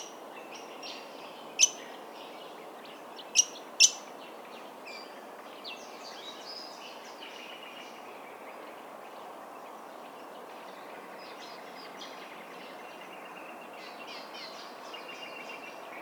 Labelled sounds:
Brown Honeyeater (Lichmera indistincta)
- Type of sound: call
- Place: Maroochy Wetlands, Bli Bli, Queensland, Australia
- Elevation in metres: 10
- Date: 2015-07-07 08:00